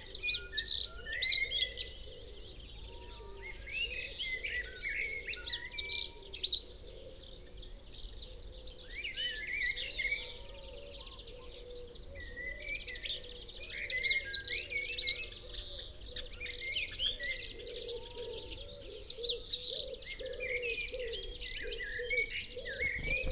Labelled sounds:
Eurasian Tree Sparrow (Passer montanus)